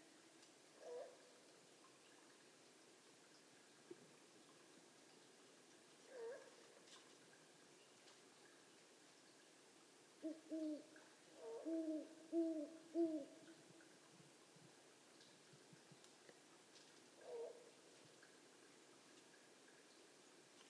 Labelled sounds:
Great Horned Owl (Bubo virginianus)